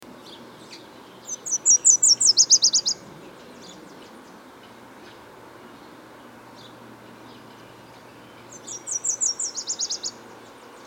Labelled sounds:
Nashville Warbler (Leiothlypis ruficapilla)
- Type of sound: song
- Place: Bancroft Neighborhood, Minneapolis, Hennepin County, Minnesota, United States
- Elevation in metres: 260
- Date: 2015-05-08 11:00
- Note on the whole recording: Migrant singing from oak tree in residential neighborhood. Some high-pass filtering to reduce urban noise